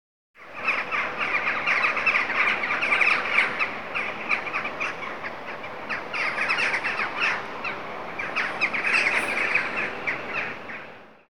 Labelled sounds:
Western Jackdaw (Coloeus monedula)
- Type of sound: flight call
- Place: Kirkkonummi keskusta, Uusimaa, Finland
- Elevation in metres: 10
- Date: 2016-01-25 16:55